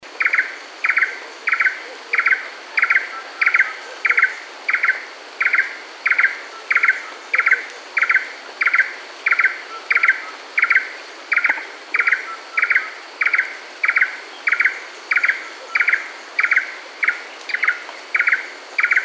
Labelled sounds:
Blue-eared Barbet (Psilopogon duvaucelii)
- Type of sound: song
- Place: Bakalalan-Bario Rd, Sarawak, Indonesia
- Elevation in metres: 1100
- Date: 2014-04-15 07:56
- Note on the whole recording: Probably the same bird as XC208033